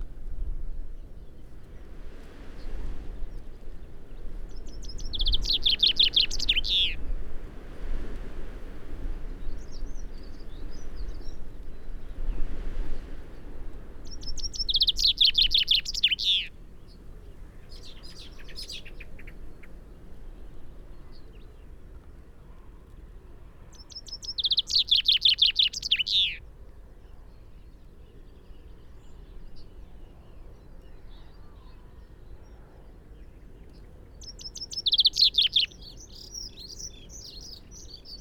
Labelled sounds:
Common Chaffinch (Fringilla coelebs)